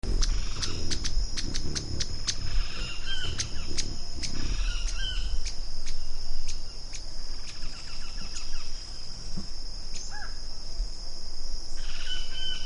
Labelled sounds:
Many-spotted Hummingbird (Taphrospilus hypostictus)
- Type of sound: flight call
- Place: Wildsumaco, 5km NW Guagua Sumaco, Napo, Ecuador
- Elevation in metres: 1500
- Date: 2008-06-13 15:00
- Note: calling while defending hummingbird feeder